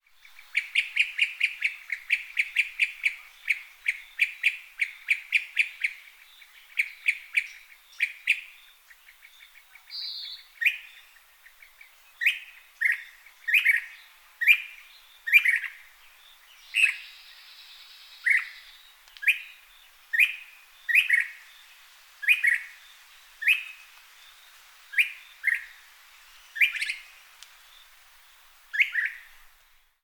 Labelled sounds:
Brown-crested Flycatcher (Myiarchus tyrannulus)
- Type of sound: call
- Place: Cave Creek, Chiricahua Mountains, Cochise County, Arizona, United States
- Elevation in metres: 1550
- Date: 2007-07-07 06:28